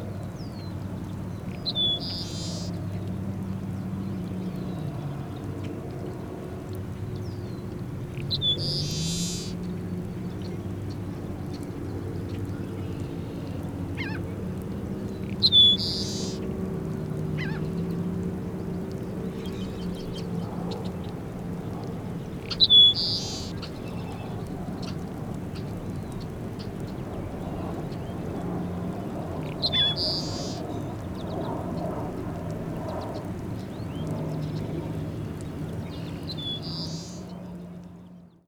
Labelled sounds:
Seaside Sparrow (Ammospiza maritima)